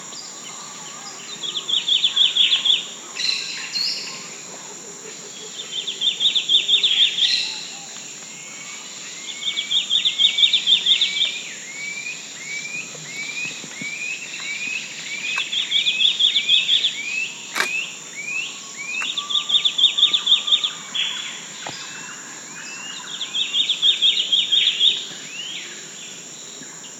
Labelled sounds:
Lemon-chested Greenlet (Hylophilus thoracicus)
- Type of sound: song
- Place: Area Protegida y Reserva Natural Aquicuana, Bolivia
- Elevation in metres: 140
- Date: 2021-08-30 08:04